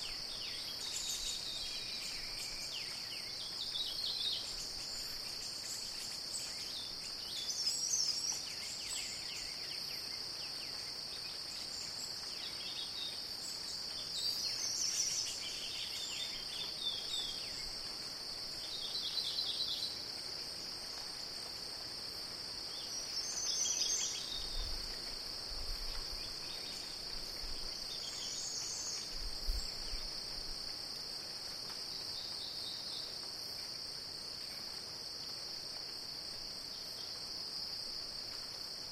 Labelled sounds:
Island Leaf Warbler (Phylloscopus poliocephalus)
- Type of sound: song